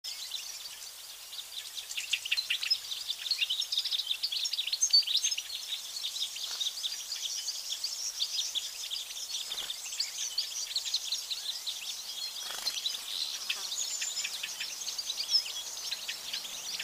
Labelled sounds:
Common Blackbird (Turdus merula)
- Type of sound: flight call
- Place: refugio de la serpiente, estepa, Sevilla, Andalucía, Spain
- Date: 2015-12-21